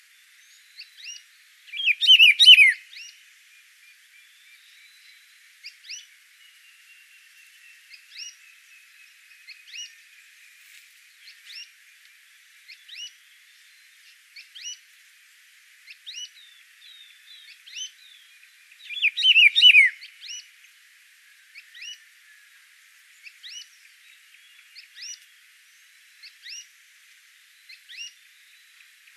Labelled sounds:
Rufous-browed Peppershrike (Cyclarhis gujanensis)
- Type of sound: song
- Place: Vilcabamba, Loja, Ecuador
- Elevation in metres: 1600
- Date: 2014-12-11 09:00